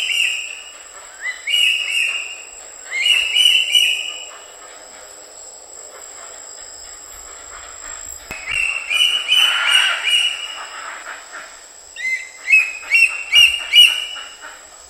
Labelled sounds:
Moluccan Goshawk (Accipiter henicogrammus)
- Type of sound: song